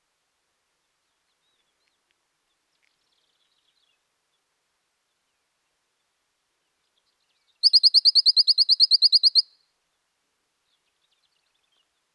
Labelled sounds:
Pleske's Ground Jay (Podoces pleskei)